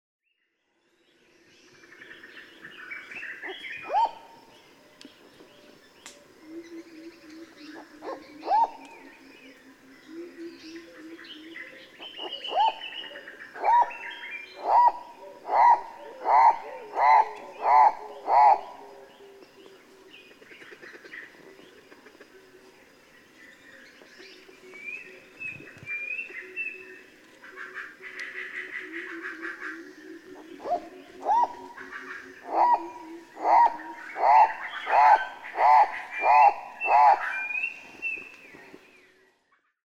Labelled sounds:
Schalow's Turaco (Tauraco schalowi)
- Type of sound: song
- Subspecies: schalowi
- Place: Nyachisala Forest, Kakoma, Mwinilunga, Northwestern Province, Zambia
- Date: 2019-09-19 06:30